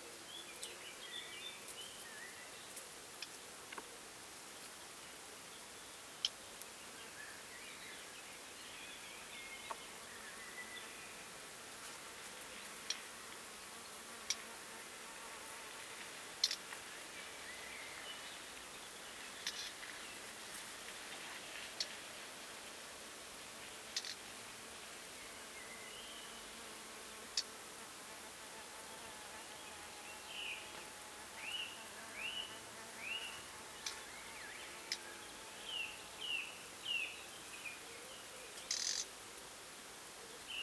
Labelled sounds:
Marsh Warbler (Acrocephalus palustris)